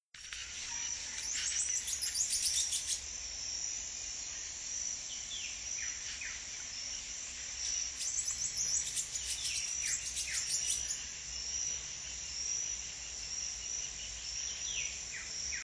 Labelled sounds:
Rufous-breasted Hermit (Glaucis hirsutus)
- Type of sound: call
- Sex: female
- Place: Estufa 2, Ubatuba, São Paulo, Brazil
- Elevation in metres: 10
- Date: 2016-03-24 07:53
- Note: Ave pousada em borda de mata de restinga úmida, sendo residente comum no local. Como sempre, vocalizava muito bem em dias ensolarados , buscando se alimentar no quintal de casa , onde pude acompanhar a ave e seus hábitos por quase três anos . Vocalização típica da espécie, emitida em voo ou pousada . Uma fêmea que respondeu desta maneira quando outro G.hirsutus vocalizou próximo. Dia muito ensolarado de outono , a ave se alimentava do líquido acumulado nas Helicônias quando pousou num galho à 3 metros do solo emitindo seu canto